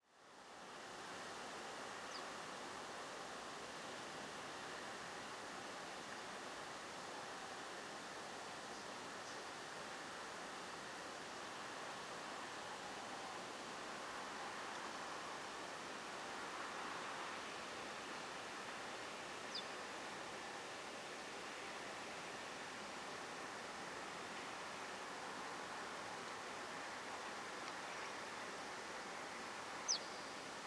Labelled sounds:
Ortolan Bunting (Emberiza hortulana)
- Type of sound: nocturnal flight call
- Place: Tarnos, Landes, Nouvelle-Aquitaine, France
- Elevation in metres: 40
- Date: 2020-09-13 05:01